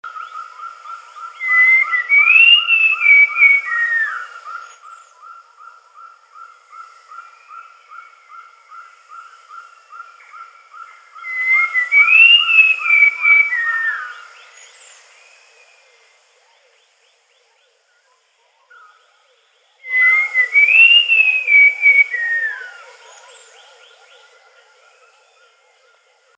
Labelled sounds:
Spot-winged Thrush (Geokichla spiloptera)
- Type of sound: song
- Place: Sinharaja, Sri Lanka
- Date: 2000-03-05